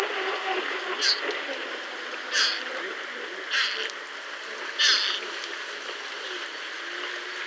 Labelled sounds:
Audouin's Gull (Ichthyaetus audouinii)
- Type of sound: call
- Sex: female, male
- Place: Cervione, Haute-Corse, Corse, France
- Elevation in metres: 0
- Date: 2019-04-11 08:00